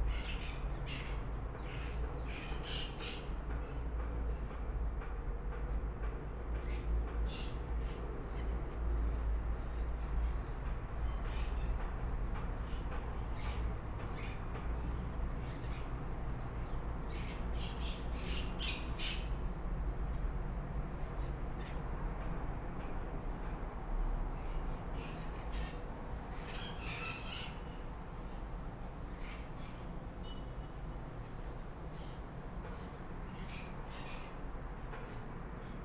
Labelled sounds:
Mitred Parakeet (Psittacara mitratus)